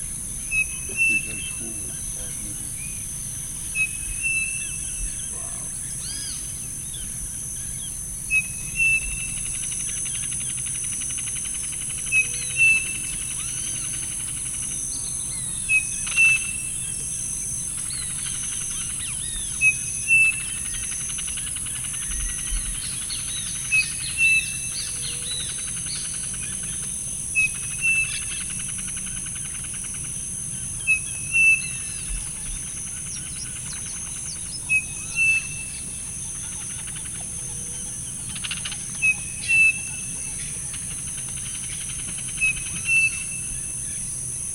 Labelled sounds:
Striped Cuckoo (Tapera naevia)
- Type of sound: song
- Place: Belen, Maynas, Loreto, Peru
- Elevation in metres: 80
- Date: 2019-07-10 16:00
- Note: Se grabó a la especie al borde de un bosque inundable sobre el río Itaya al frente de la ciudad de Iquitos